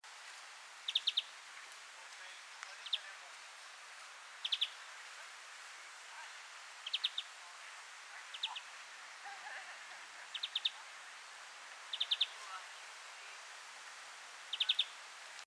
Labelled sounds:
European Greenfinch (Chloris chloris)
- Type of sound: call
- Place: Ludo (Quinta do Lago near Almancil), Loulé, Faro, Portugal
- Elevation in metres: 0
- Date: 2021-10-29 15:04